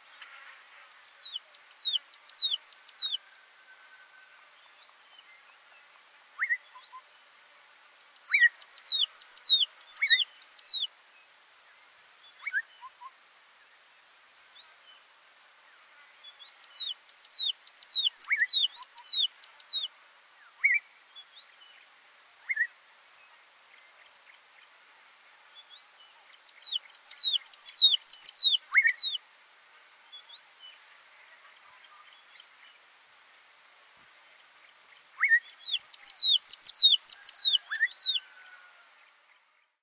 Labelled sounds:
Golden-breasted Bunting (Emberiza flaviventris)
- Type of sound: song